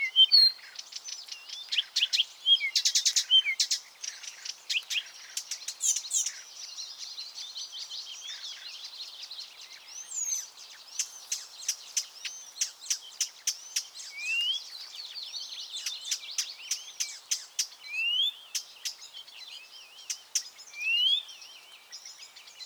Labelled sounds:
Blyth's Reed Warbler (Acrocephalus dumetorum)
- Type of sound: song